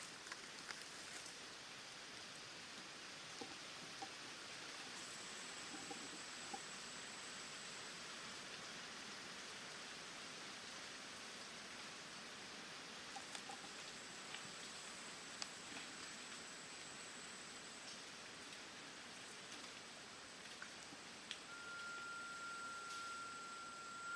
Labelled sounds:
Brazilian Tinamou (Crypturellus strigulosus)
- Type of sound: song